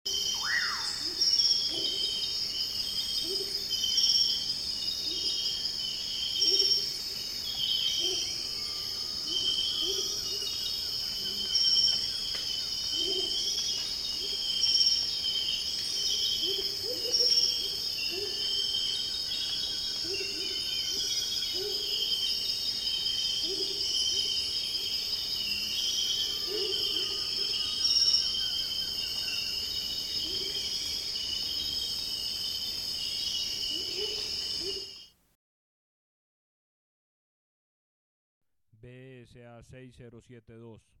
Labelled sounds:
Amazonian Motmot (Momotus momota)
- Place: PNN Chiribiquete, cunaré- Amú, Colombia
- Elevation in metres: 350
- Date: 2001-01-02